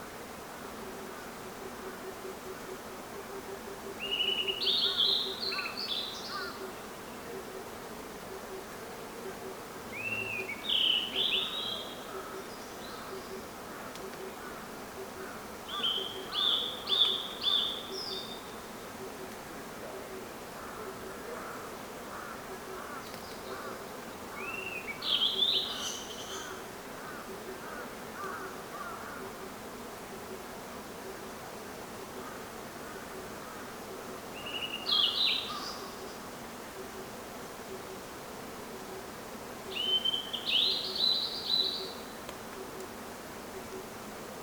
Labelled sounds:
Yellow-rumped Flycatcher (Ficedula zanthopygia)
- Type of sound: song